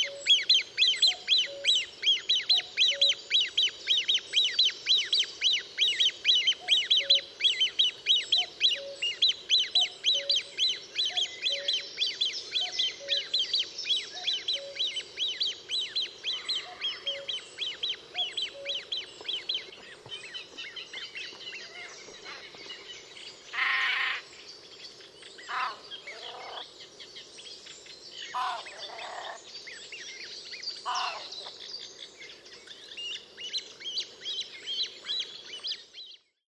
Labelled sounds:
Great Crested Grebe (Podiceps cristatus)
- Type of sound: call